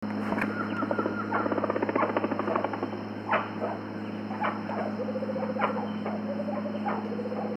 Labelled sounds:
Dusky-legged Guan (Penelope obscura)
- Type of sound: call
- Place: Caconde, São Paulo, Brazil
- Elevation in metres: 900
- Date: 2020-02-08 04:30
- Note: FCF 2807